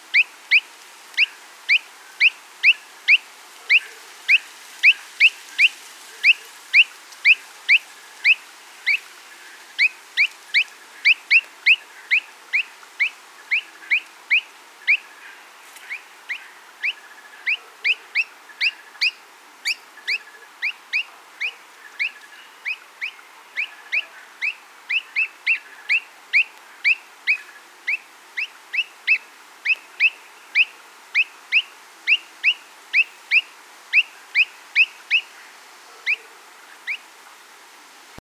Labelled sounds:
Rufous-backed Antvireo (Dysithamnus xanthopterus)
- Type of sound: call